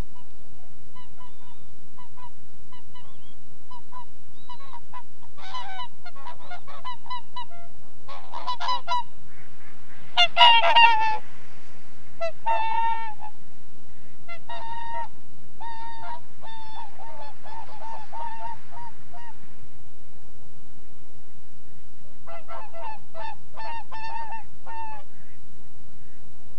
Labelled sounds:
Whooper Swan (Cygnus cygnus)
- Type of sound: nocturnal flight call